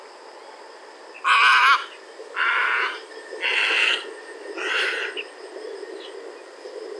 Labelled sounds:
Little Egret (Egretta garzetta)
- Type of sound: flight call
- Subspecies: garzetta
- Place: Long Valley, New Territories, Hong Kong, China
- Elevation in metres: 10
- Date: 2020-10-12 08:00
- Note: Bird landing at foraging site. Normalised, 8dB NR, 24dB HP 500Hz